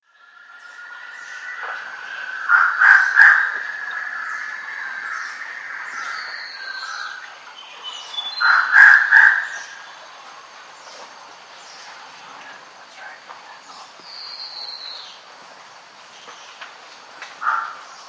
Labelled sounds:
Mountain Peacock-Pheasant (Polyplectron inopinatum)
- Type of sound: call
- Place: Bentong, Bentong, Pahang, Malaysia
- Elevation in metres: 900
- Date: 2019-07-26 10:00